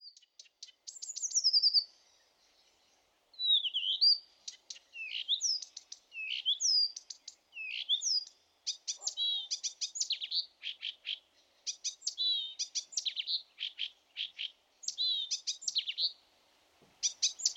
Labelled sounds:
Blyth's Reed Warbler (Acrocephalus dumetorum)
- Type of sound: song
- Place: Holmnäs, Umeå Municipality, Västerbottens län, Sweden
- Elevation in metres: 70
- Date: 2021-06-07 23:00